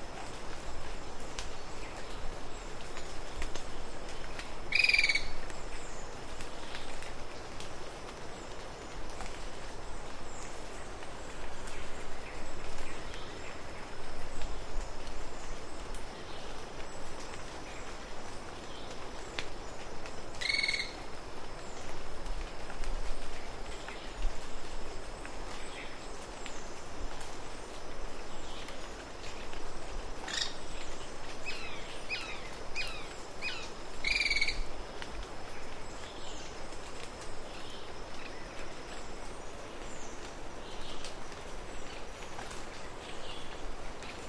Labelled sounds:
Eye-ringed Tody-Tyrant (Hemitriccus orbitatus)
- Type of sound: song